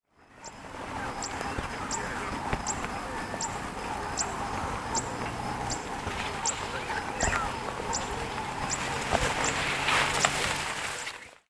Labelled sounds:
Zitting Cisticola (Cisticola juncidis)
- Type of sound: song
- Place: Ngamiland South District, North West, Botswana
- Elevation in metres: 950
- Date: 2014-02-10 17:36